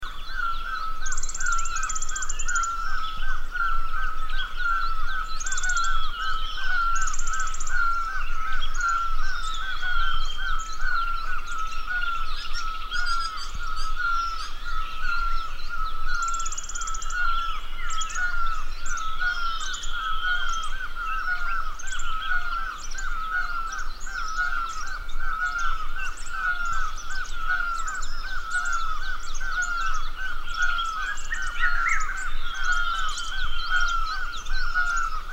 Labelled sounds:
Great Barbet (Psilopogon virens)
- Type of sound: song
- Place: Eaglenest Wildlife Sanctuary, Arunachal Pradesh, India
- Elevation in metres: 2150
- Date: 2011-04-17 10:40